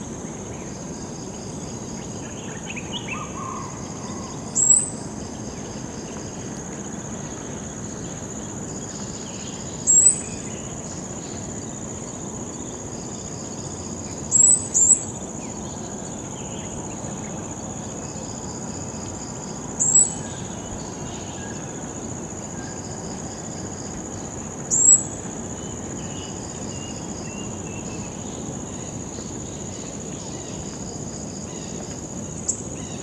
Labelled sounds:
Orange-bellied Flowerpecker (Dicaeum trigonostigma)
- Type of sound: song